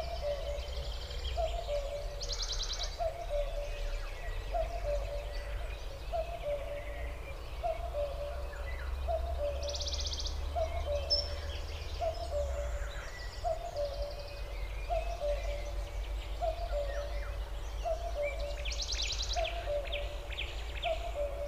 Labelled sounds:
Common Cuckoo (Cuculus canorus)
- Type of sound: song